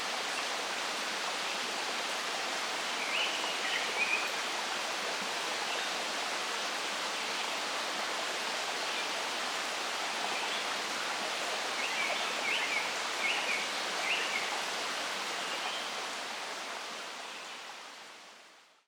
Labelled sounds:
Scarlet Tanager (Piranga olivacea)
- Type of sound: song